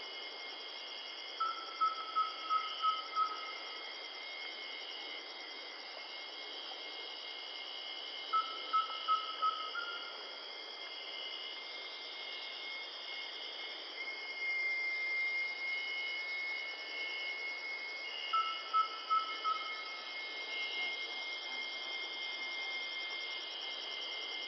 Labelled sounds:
Colima Pygmy Owl (Glaucidium palmarum)
- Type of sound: song